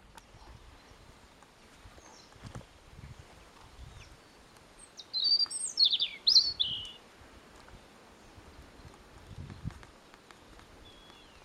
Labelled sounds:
European Robin (Erithacus rubecula)
- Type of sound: song